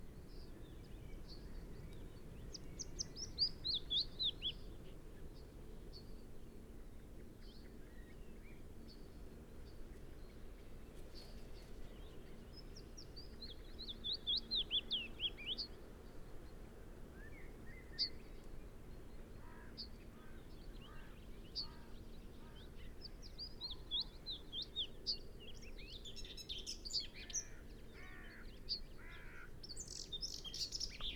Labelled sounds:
Willow Warbler (Phylloscopus trochilus)
- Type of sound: song
- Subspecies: trochilus
- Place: Ryedale District (near Helperthorpe), North Yorkshire, England, United Kingdom
- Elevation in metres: 80
- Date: 2020-04-18 06:23